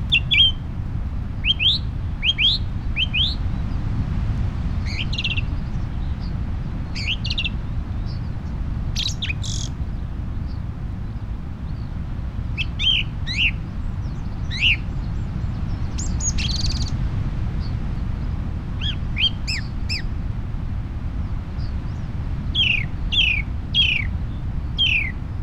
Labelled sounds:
Song Thrush (Turdus philomelos)
- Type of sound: song